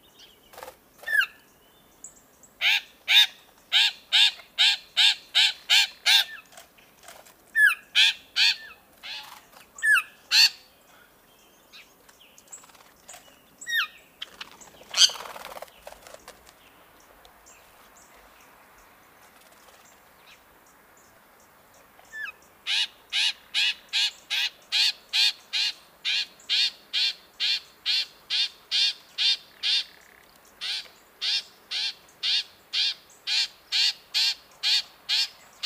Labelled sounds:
Audubon's Oriole (Icterus graduacauda)
- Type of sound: call